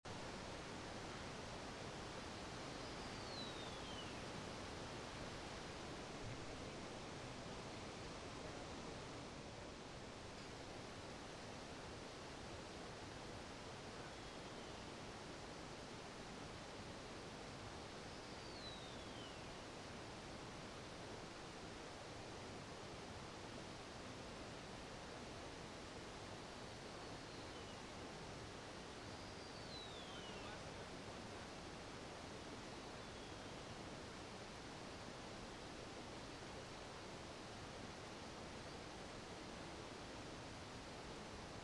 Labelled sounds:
Tawny Fish Owl (Ketupa flavipes)
- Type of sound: call
- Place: Tang Jia He Nature Reserve, Sichuan. Near entrance, China
- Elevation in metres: 1300
- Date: 2016-05-30 18:30
- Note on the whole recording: Same bird as in XC322762 and XC323298